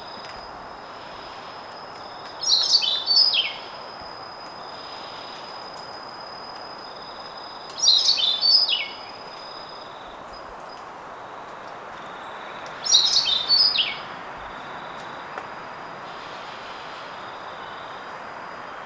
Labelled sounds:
Black-headed Nightingale-Thrush (Catharus mexicanus)
- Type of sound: song